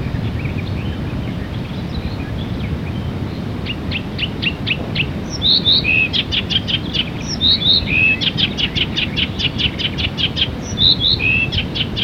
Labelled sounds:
Blyth's Reed Warbler (Acrocephalus dumetorum)
- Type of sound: song